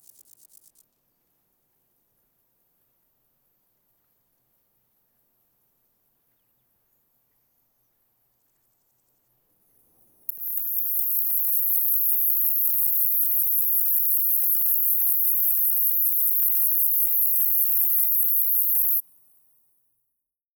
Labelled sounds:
Fat-bellied Saddle Bush-cricket (Pycnogaster jugicola)
- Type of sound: calling song